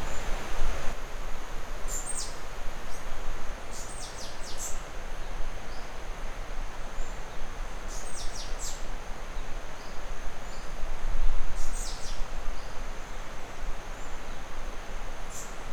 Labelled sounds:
Black-faced Grosbeak (Caryothraustes poliogaster)
- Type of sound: song